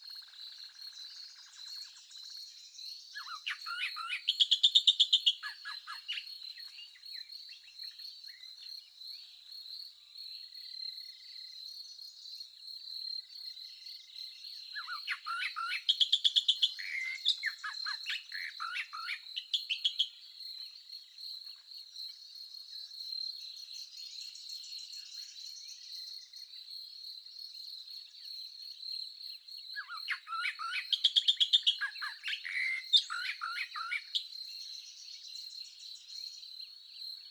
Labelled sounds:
Blue Mockingbird (Melanotis caerulescens)